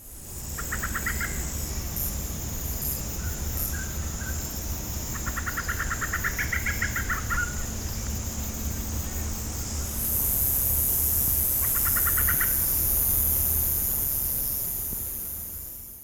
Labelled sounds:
Little Greenbul (Eurillas virens)
- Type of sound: song
- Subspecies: virens
- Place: Mabira Forest Reserve (The Rain Forest Lodge), Buikwe district, Uganda
- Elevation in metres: 1300
- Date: 2013-06-16 08:30